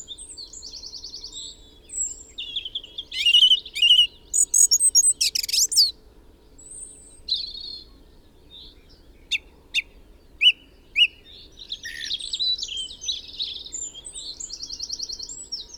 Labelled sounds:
Song Thrush (Turdus philomelos)
- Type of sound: song